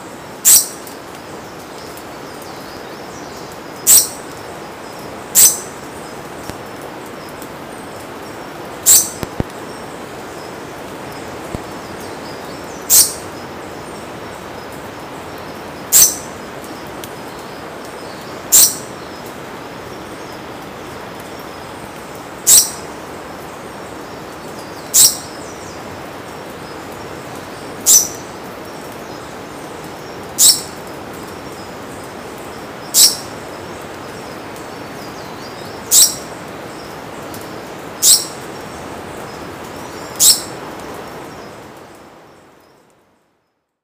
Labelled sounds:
Black-cheeked Gnateater (Conopophaga melanops)
- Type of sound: call